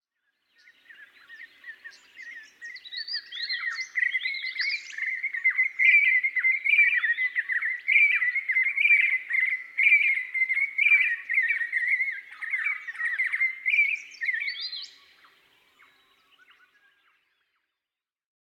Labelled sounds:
Striped Honeyeater (Plectorhyncha lanceolata)
- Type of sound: duet, song
- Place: Nombinnie Nature Reserve, Euabalong, New South Wales, Australia
- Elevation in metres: 160
- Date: 2013-10-10 08:00